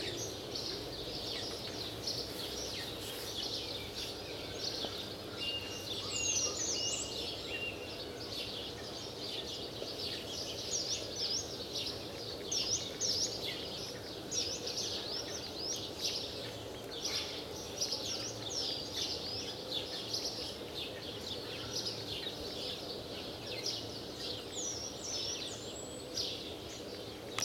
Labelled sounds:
Yellow-browed Warbler (Phylloscopus inornatus)
- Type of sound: call, song
- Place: Holy Island, Northumberland, England, United Kingdom
- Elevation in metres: 10
- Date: 2017-05-13 09:00